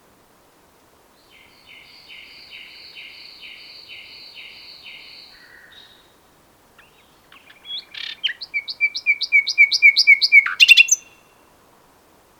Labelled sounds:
Common Nightingale (Luscinia megarhynchos)
- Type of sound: song